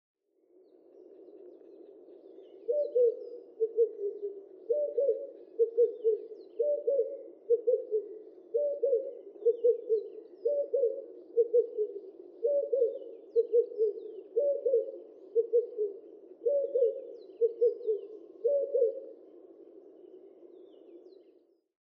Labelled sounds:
Red-eyed Dove (Streptopelia semitorquata)
- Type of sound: song
- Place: St Lucia area, Kwazulu-Natal, South Africa
- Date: 2014-11-02 08:00